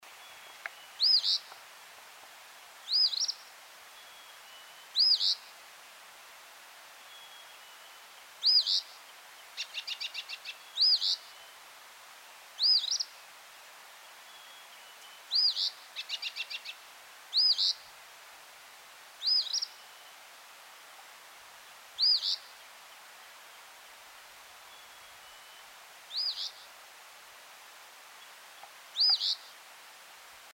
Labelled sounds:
Eastern Phoebe (Sayornis phoebe)
- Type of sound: song
- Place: Stony Creek Metropark, Macomb County, Michigan, United States
- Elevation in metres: 260
- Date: 2016-03-22 12:00